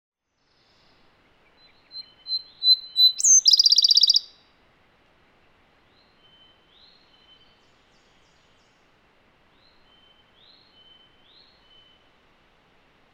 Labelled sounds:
Indian Blue Robin (Larvivora brunnea)
- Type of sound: song
- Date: 2019-07-06 6:02